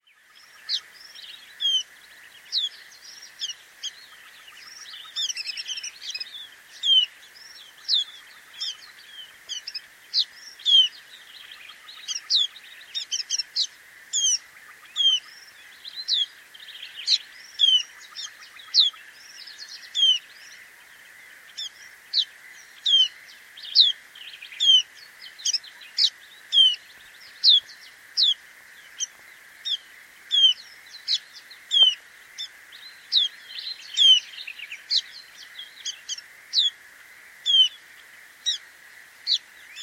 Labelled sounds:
Cape White-eye (Zosterops virens)
- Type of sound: call
- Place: Ndlambe Local Municipality (near Bathurst), Western District, Eastern Cape, South Africa
- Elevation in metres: 140
- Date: 2022-09-10 09:07